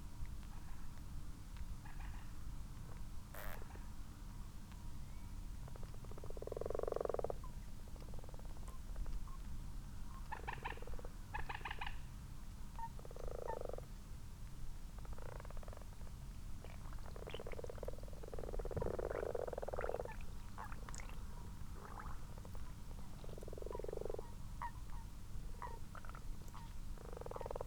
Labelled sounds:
Common Frog (Rana temporaria)
- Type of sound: advertisement call